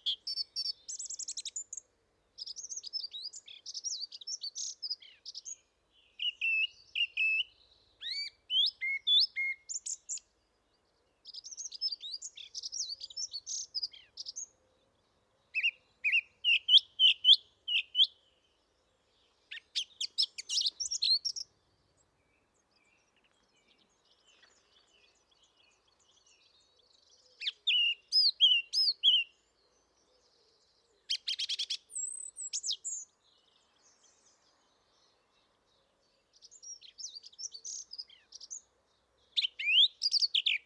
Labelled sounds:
Song Thrush (Turdus philomelos)